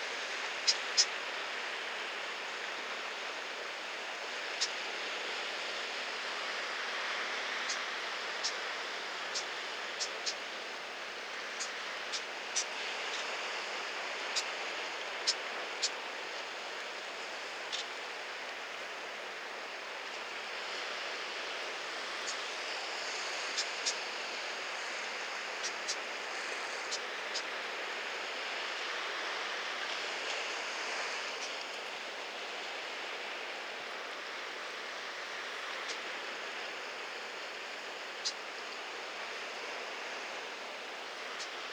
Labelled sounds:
Eurasian Reed Warbler (Acrocephalus scirpaceus)